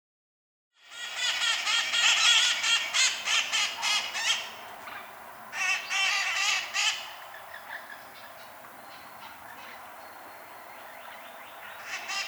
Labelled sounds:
Red-masked Parakeet (Psittacara erythrogenys)
- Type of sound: call
- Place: Matheson Hammock Park, Miami-Dade County, Florida, United States
- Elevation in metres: 0
- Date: 2014-02-06 08:38
- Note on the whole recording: pair near top of dead Australian Pine Tree, I saw them poorly so I ID'd them by calls